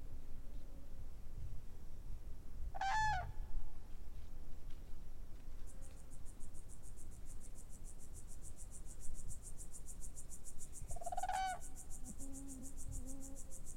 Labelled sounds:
Common Crane (Grus grus)
- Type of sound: call